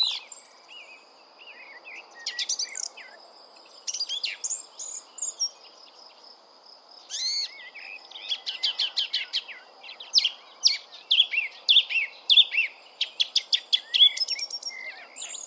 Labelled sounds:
Song Thrush (Turdus philomelos)
- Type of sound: song